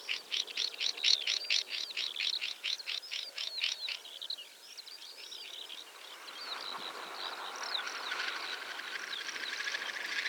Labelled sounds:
Swinhoe's Snipe (Gallinago megala)
- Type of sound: song, display
- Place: Kabansky District, Buryatiya Republits, Russian Federation
- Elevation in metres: 460
- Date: 2019-06-23 05:00